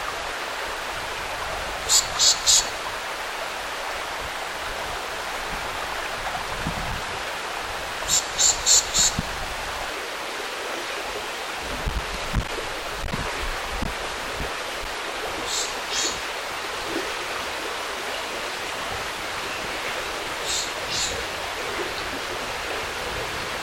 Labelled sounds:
Black-necklaced Honeyeater (Lichmera notabilis)
- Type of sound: song
- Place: Wetar Island, Indonesia
- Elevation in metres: 190
- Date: 2014-10-11 09:30